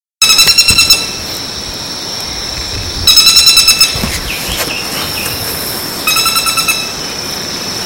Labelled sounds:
Greater Flameback (Chrysocolaptes guttacristatus)
- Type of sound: call
- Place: Manmao, Arunachal Pradesh, India
- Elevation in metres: 550
- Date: 2013-10-19 09:00